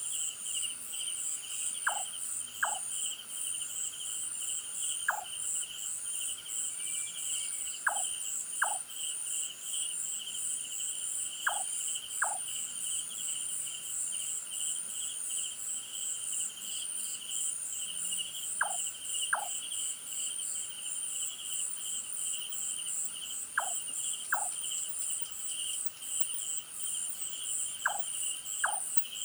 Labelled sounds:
Large-tailed Nightjar (Caprimulgus macrurus)
- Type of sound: song